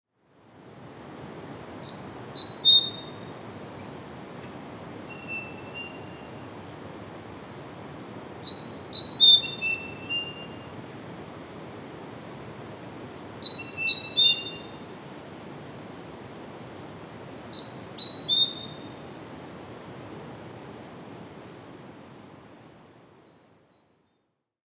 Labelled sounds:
Green Rosella (Platycercus caledonicus)
- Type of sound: song
- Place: Nietta, Central Coast Council, Tasmania, Australia
- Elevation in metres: 500
- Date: 2020-11-23 17:30